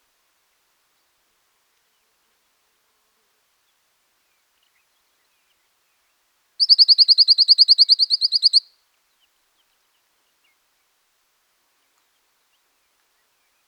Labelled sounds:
Pleske's Ground Jay (Podoces pleskei)
- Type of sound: song